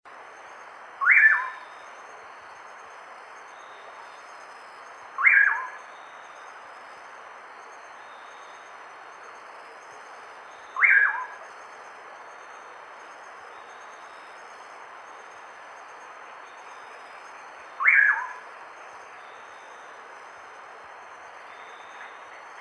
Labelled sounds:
Pauraque (Nyctidromus albicollis)
- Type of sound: song
- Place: Serra do Ouro, Estação Ecológica de Murici, Murici, Alagoas, Brazil
- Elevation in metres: 480
- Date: 2002-10-08 17:21
- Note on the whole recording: DCB 426-12a